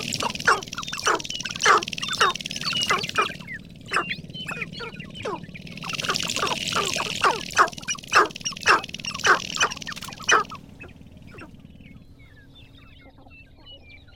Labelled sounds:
Sharp-tailed Grouse (Tympanuchus phasianellus)
- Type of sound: lekking